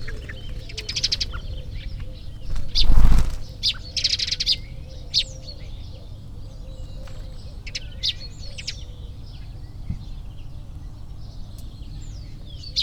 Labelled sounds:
Eurasian Tree Sparrow (Passer montanus)
- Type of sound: call